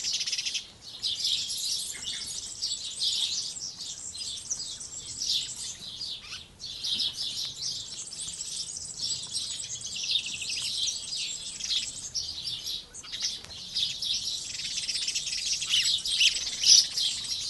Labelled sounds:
House Sparrow (Passer domesticus)